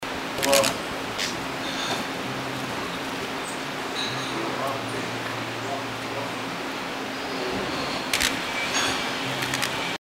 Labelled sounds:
Talamanca Hummingbird (Eugenes spectabilis)
- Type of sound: song
- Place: Sevegre Lodge, San Gerardo de Dota, Costa Rica
- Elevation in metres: 1200
- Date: 2012-06-30
- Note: Perched at the feeders next to the dining hall